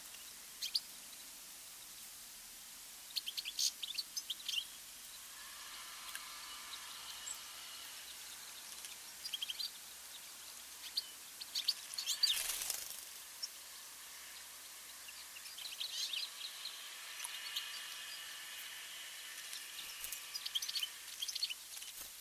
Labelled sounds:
European Goldfinch (Carduelis carduelis)